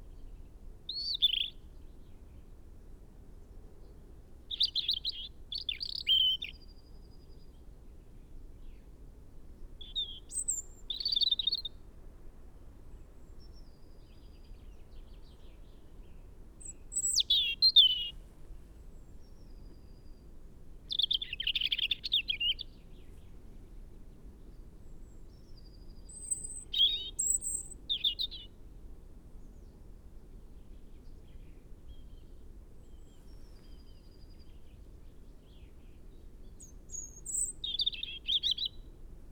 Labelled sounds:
European Robin (Erithacus rubecula)
- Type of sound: song